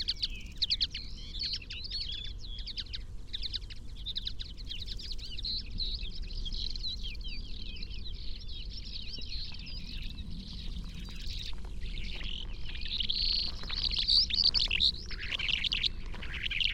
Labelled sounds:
Calandra Lark (Melanocorypha calandra)